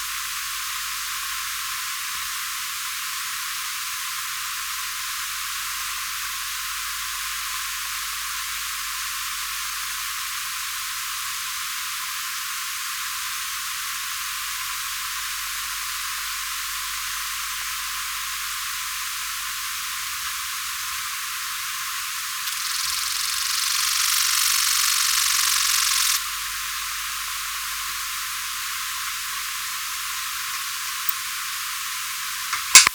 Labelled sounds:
Lesser Predatory Bush-cricket (Saga campbelli)
- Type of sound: calling song